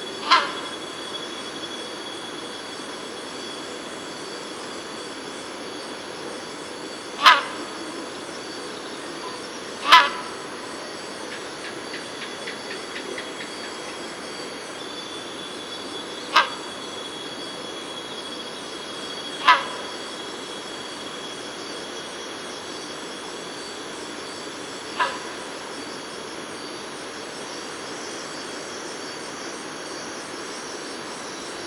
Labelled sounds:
Rhinoceros Hornbill (Buceros rhinoceros)
- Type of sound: call